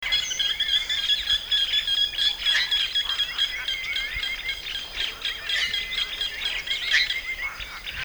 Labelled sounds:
Nubian Woodpecker (Campethera nubica)
- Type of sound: call
- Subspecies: nubica
- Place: Uganda Ziwa Rhino Sanctuary, Uganda
- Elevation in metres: 1025
- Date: 2012-03-05